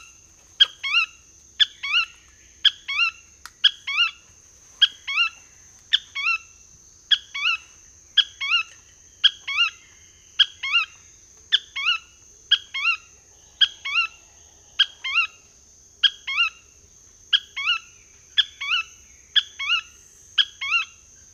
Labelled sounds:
Ruddy Spinetail (Synallaxis rutilans)
- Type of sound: song